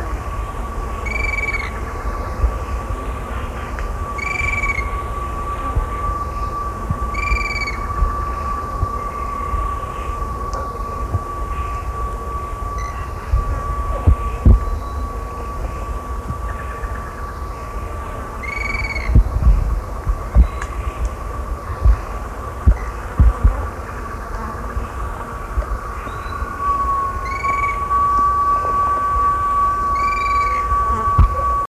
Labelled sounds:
White-bellied Pygmy Tyrant (Myiornis albiventris)
- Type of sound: Song response to playback